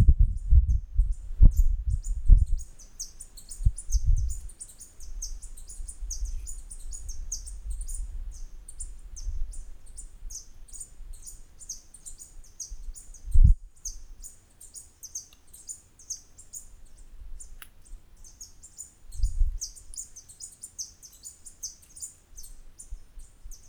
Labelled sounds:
Lesser Violetear (Colibri cyanotus)
- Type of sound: song